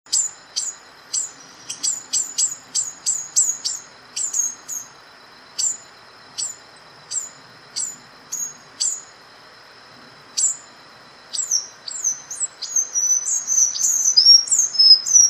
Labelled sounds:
White-rimmed Warbler (Myiothlypis leucoblephara)
- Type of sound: song
- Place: Pousada Caminhos do Caracol, Canela, Rio Grande do Sul, Brazil
- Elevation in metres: 700
- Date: 2018-03-09 09:00